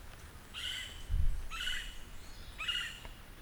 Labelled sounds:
Black-cheeked Woodpecker (Melanerpes pucherani)
- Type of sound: song
- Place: San Francisco Nature Reserve, Torti, Panama
- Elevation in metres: 320
- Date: 2017-05-13 11:35